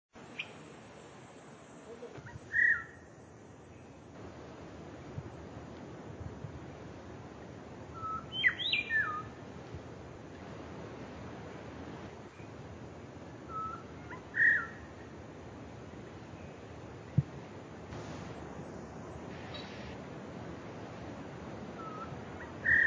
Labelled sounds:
Golden-winged Cacique (Cacicus chrysopterus)
- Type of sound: song
- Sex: female, male
- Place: Along Río Guaycurú, Bermejo Department, Chaco Province, Argentina
- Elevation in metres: 60
- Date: 2008-08-21 14:30
- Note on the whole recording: Songs of a single cacique of unknown sex. No displays were associated with the song